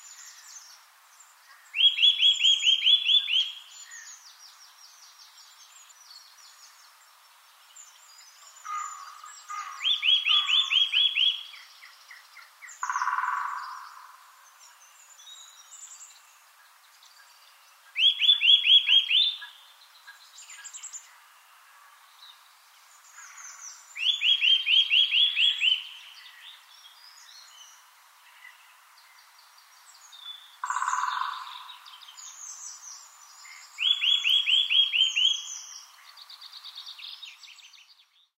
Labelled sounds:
Eurasian Nuthatch (Sitta europaea)
- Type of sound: song